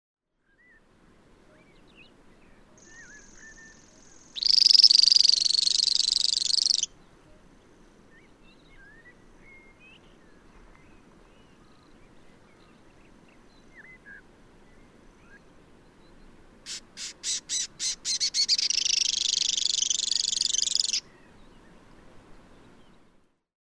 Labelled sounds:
Common Grasshopper Warbler (Locustella naevia)
- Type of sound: call
- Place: Ile Alatau NP--Kaskelen Valley, Kazakhstan
- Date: 2023-05-17 11:00
- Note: Rattle call